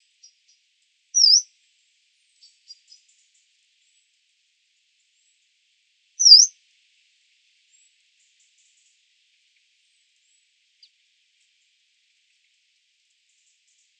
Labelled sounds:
Yellow-browed Warbler (Phylloscopus inornatus)
- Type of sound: call
- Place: Greifswalder Oie, Mecklenburg-Vorpommern, Germany
- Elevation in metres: 10
- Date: 2023-10-21 17:00
- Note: uncommon call "djüb" given after two of the usual "tsuiist" calls at 00:10 ; bird was foraging in tree at distance of <2m ; recording modified with noise cancelling and low pass / high pass filtering